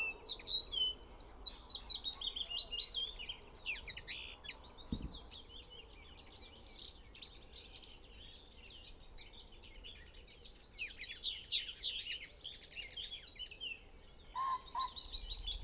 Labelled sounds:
Common Linnet (Linaria cannabina)
- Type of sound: song